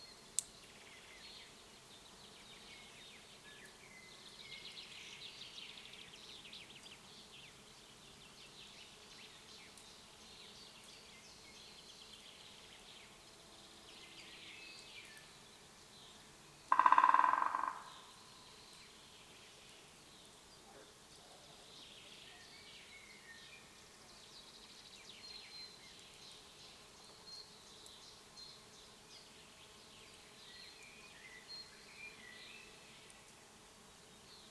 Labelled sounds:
Great Spotted Woodpecker (Dendrocopos major)
- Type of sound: drumming